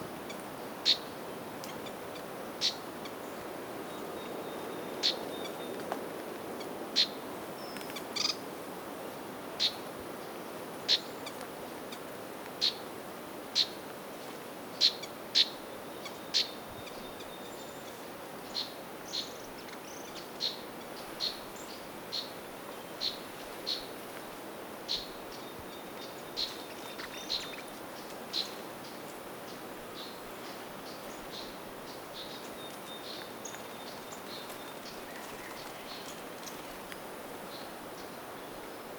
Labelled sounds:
Rufous-faced Warbler (Abroscopus albogularis)
- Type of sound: call
- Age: adult
- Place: Taiwan, Kaohsiung City
- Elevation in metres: 2100
- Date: 2021-04-15 14:52
- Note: The slight beep and the strong bzzzz both at 0:00, and the trilling note at 0:007 are all various calls of the Rufous-faced Warbler, sighted as it seems to be alerting of our presence